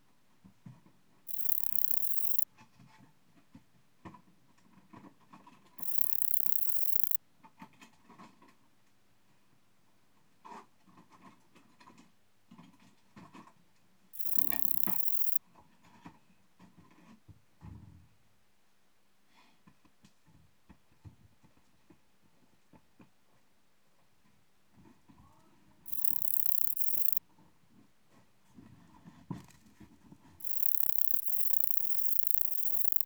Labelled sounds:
Prenj Meadow Bush-cricket (Metrioptera prenjica)
- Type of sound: calling song